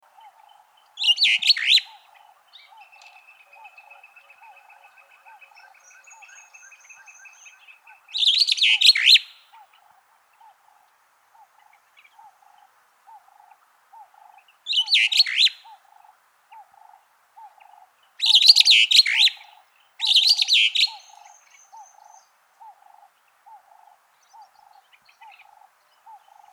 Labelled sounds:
Superb Starling (Lamprotornis superbus)
- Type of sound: song
- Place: Melka Ghuba, Oromia, Ethiopia
- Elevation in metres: 750
- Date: 2015-12-20